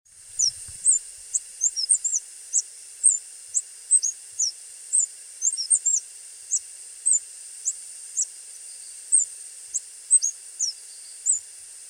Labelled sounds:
Stripe-throated Hermit (Phaethornis striigularis)
- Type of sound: song
- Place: Parque Nacional Cerro Azul Meámbar, Honduras
- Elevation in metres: 760
- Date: 2015-04-22 11:00